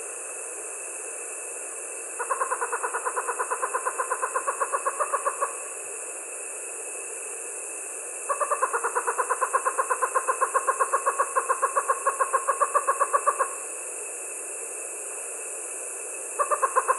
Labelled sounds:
Slaty-tailed Trogon (Trogon massena)